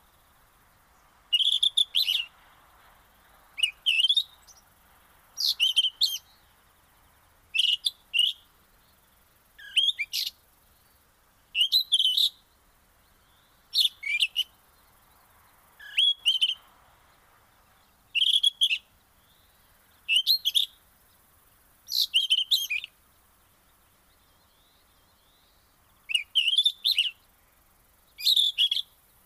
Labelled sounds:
Rufous-tailed Scrub Robin (Cercotrichas galactotes)
- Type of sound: song